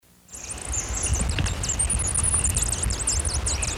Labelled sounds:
Rainbow Starfrontlet (Coeligena iris)
- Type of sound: call
- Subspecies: hesperus
- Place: Azuay: Cañayacu 7 km NNE Chaucha, Ecuador
- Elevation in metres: 3100
- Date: 1995-02-10 6:50